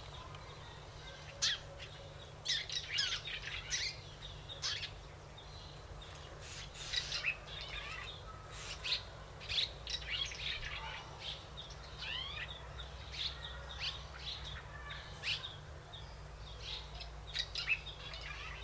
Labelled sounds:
Red-rumped Swallow (Cecropis daurica)